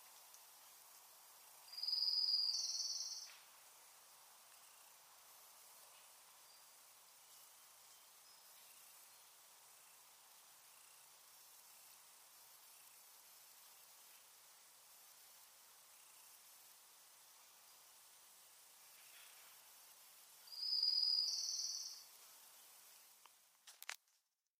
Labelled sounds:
Orange-crowned Warbler (Leiothlypis celata)
- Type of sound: song